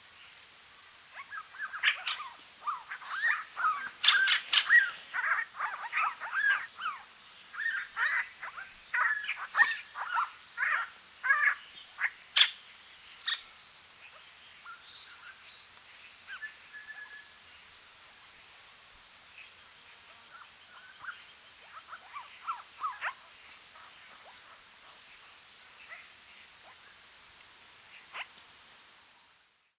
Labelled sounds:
Grey-crowned Babbler (Pomatostomus temporalis)